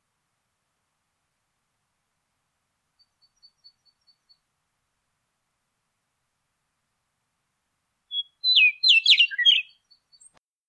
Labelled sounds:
Western Meadowlark (Sturnella neglecta)
- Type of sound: song